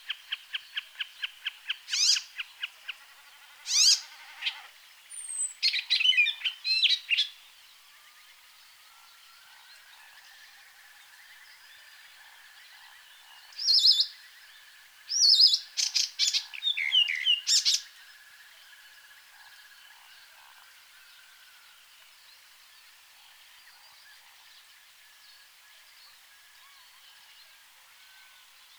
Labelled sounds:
Icterine Warbler (Hippolais icterina)
- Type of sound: song